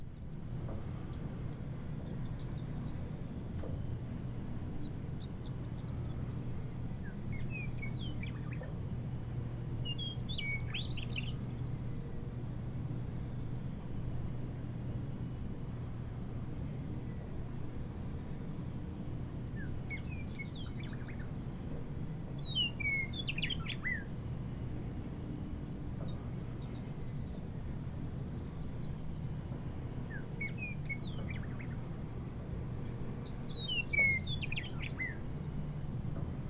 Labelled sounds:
Western Meadowlark (Sturnella neglecta)
- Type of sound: song
- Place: Kevin Rim, Toole County, Montana, United States
- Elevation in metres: 1200
- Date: 2015-04-22 08:50